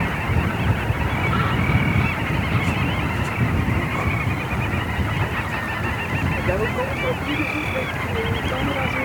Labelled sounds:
Little Auk (Alle alle)
- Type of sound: song
- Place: Puppebu, Jan Mayen, Norway
- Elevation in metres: 60
- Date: 2022-06-03 10:00